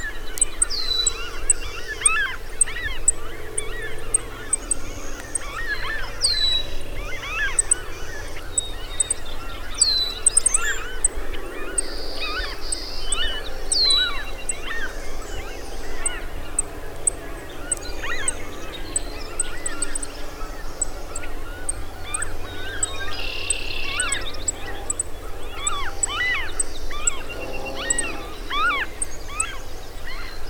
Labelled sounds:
Franklin's Gull (Leucophaeus pipixcan)
- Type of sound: call